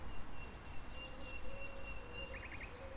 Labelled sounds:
Common Nightingale (Luscinia megarhynchos)
- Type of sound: song
- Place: Baix Camp (near Cambrils), Tarragona, Catalunya, Spain
- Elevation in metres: 0
- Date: 2020-05-24 11:30